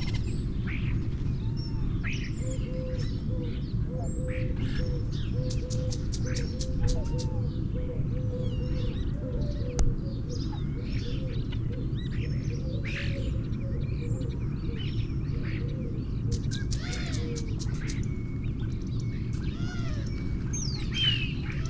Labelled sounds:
Common Starling (Sturnus vulgaris)